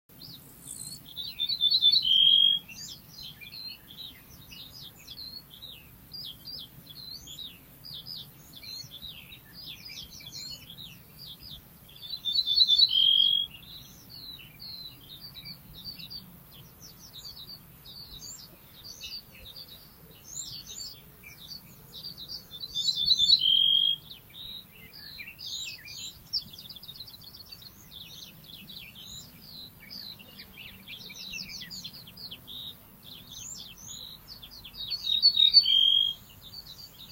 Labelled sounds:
Ortolan Bunting (Emberiza hortulana)
- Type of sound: song
- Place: Oder-Spree (near Storkow (Mark)), Brandenburg, Germany
- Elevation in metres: 30
- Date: 2016-06-24 08:40